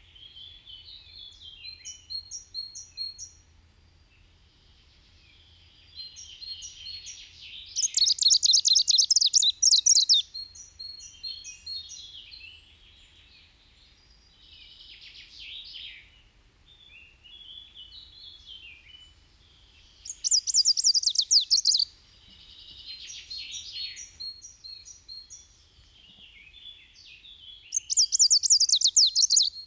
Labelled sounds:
Greenish Warbler (Phylloscopus trochiloides)
- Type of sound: song